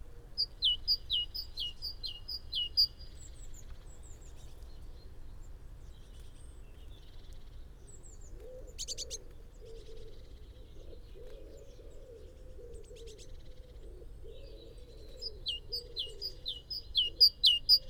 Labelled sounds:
Great Tit (Parus major)